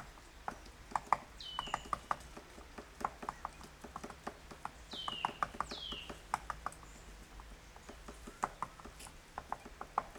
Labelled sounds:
Great Spotted Woodpecker (Dendrocopos major)
- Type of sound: call